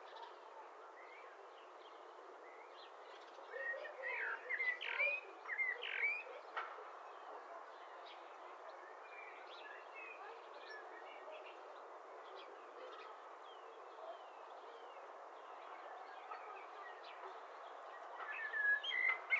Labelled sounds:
Common Blackbird (Turdus merula)
- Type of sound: song